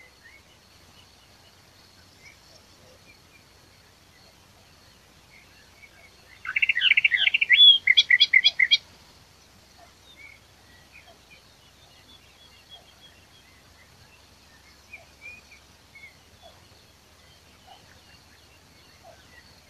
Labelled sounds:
Eastern Orphean Warbler (Curruca crassirostris)
- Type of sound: song